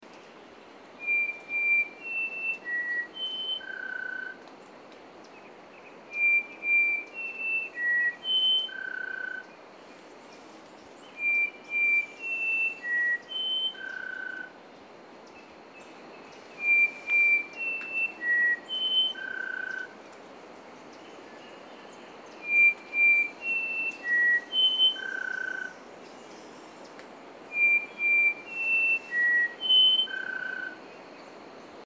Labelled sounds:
Chestnut-breasted Wren (Cyphorhinus thoracicus)
- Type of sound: song
- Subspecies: thoracicus
- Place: Cock-of-the-Rock Lodge, San Pedro, Manu Rd, Cusco dept., Peru
- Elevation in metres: 1480
- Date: 2009-08-23 7:00